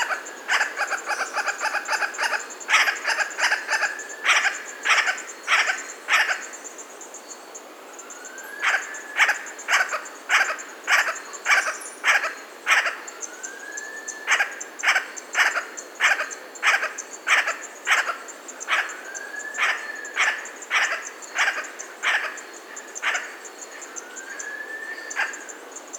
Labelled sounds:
Green-backed Kingfisher (Actenoides monachus)